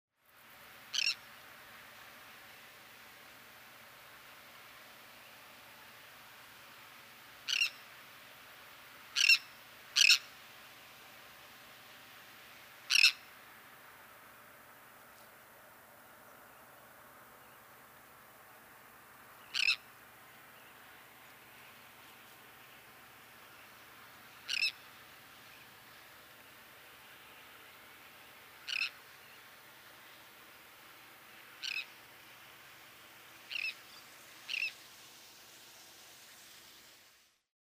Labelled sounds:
Cabot's Tern (Thalasseus acuflavidus)
- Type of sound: flight call
- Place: Jetty Park, Port Canaveral, Florida, United States
- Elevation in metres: 0
- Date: 2015-09-10 08:20
- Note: Cabot's Tern flying over inlet towards ocean